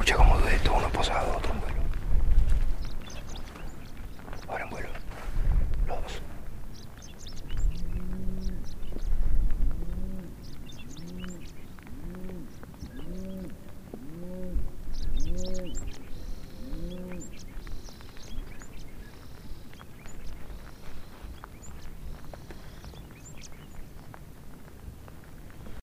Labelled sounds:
Hellmayr's Pipit (Anthus hellmayri)
- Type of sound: song